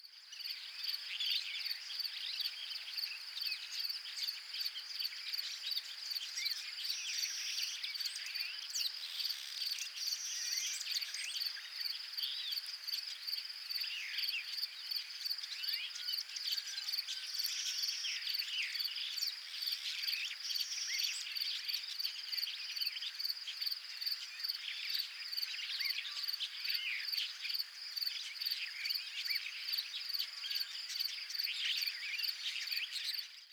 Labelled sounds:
Lesser Blue-eared Starling (Lamprotornis chloropterus)
- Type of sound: call
- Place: Station de recherche de SOTUBA, Bamako, Mali
- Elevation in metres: 320
- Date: 2015-10-03 10:00
- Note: A flock of 15-20 birds in farm land; Village Weaver singing three times throughout recording